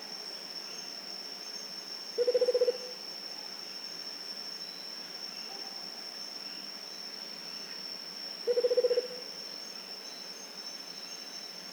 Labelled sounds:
Rufous-capped Motmot (Baryphthengus ruficapillus)